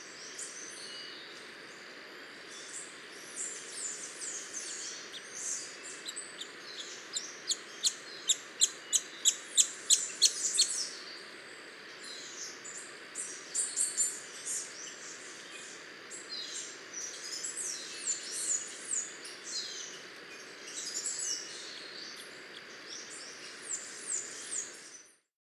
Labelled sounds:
Scaly-throated Foliage-gleaner (Anabacerthia variegaticeps)
- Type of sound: song